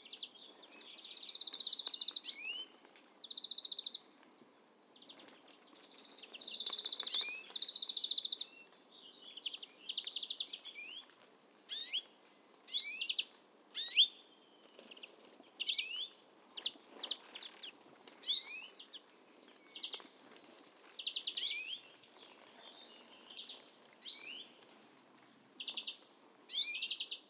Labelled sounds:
European Greenfinch (Chloris chloris)